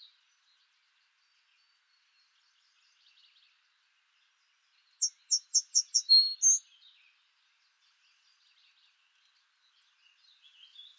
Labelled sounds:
Song Sparrow (Melospiza melodia)
- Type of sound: song